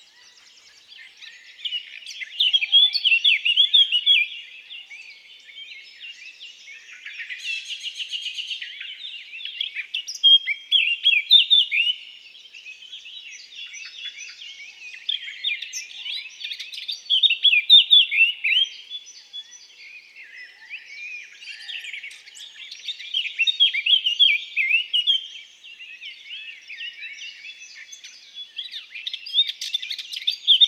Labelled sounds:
Eurasian Blackcap (Sylvia atricapilla)
- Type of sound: song